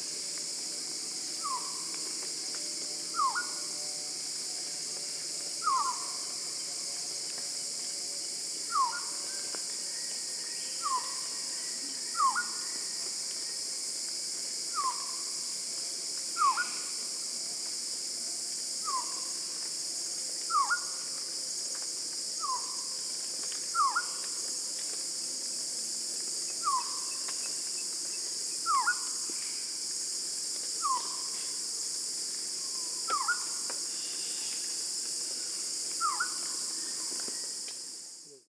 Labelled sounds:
New Guinea Friarbird (Philemon novaeguineae)
- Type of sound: call